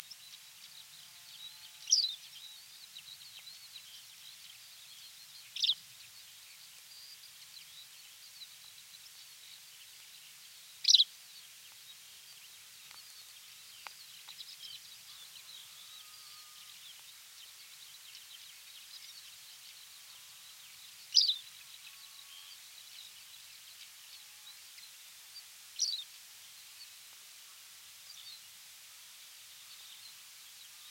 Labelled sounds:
Tawny Pipit (Anthus campestris)
- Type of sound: call
- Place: Rougon, Alpes-de-Haute-Provence, Provence-Alpes-Côte d'Azur, France
- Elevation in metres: 1200
- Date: 2019-07-11 06:30
- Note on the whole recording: I saw tawny pipit (Anthus campestris) around